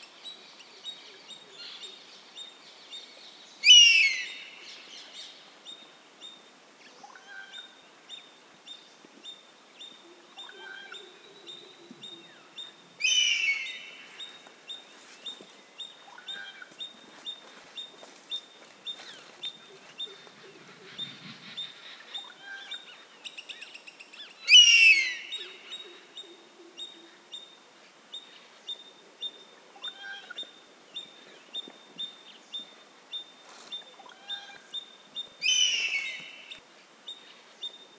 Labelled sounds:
Crested Honey Buzzard (Pernis ptilorhynchus)
- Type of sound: call